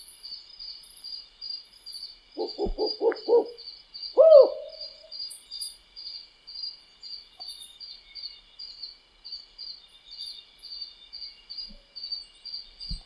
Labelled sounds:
Rufous-banded Owl (Strix albitarsis)
- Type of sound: song